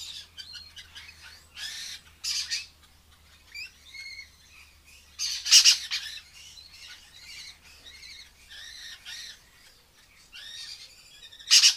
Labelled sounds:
Lesser Kestrel (Falco naumanni)